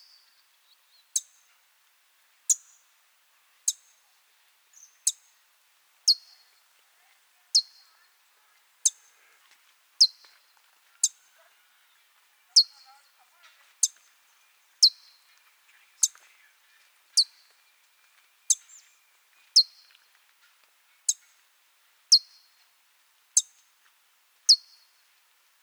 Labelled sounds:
Striped Sparrow (Oriturus superciliosus)
- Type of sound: call